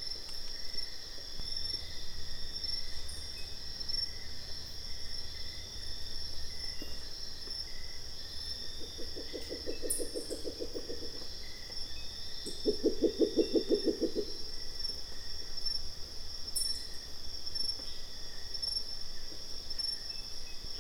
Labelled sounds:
Spectacled Owl (Pulsatrix perspicillata)
- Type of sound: song